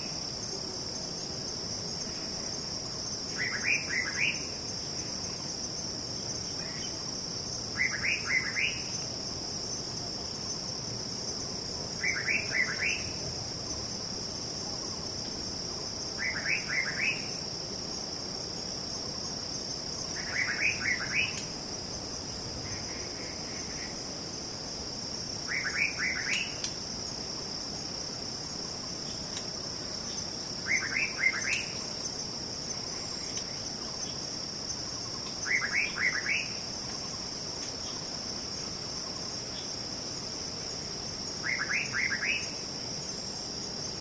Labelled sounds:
Taiwan Scimitar Babbler (Pomatorhinus musicus)
- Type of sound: song